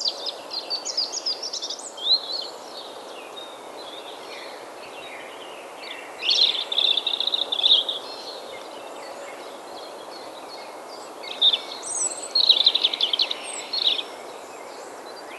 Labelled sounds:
European Robin (Erithacus rubecula)
- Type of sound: song